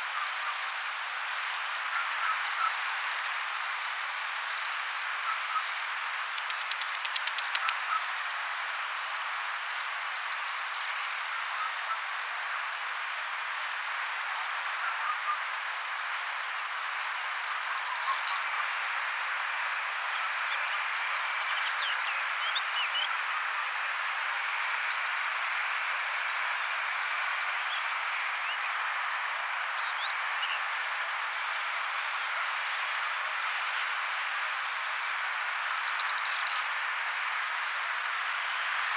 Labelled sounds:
Corn Bunting (Emberiza calandra)
- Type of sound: song